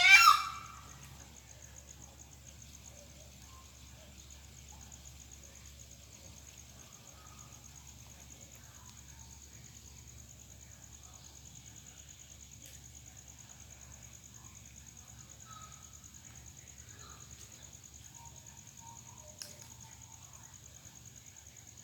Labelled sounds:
Orange-footed Scrubfowl (Megapodius reinwardt)
- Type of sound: duet